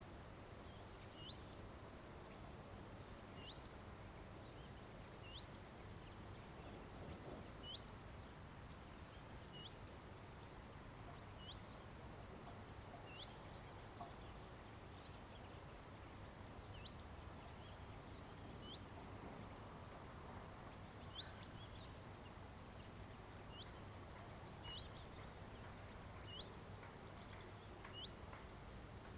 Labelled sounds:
Common Redstart (Phoenicurus phoenicurus)
- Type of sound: call
- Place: Zvenigovsky District, Mari El Republic, Russian Federation
- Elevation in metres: 60
- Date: 2013-08-13 10:30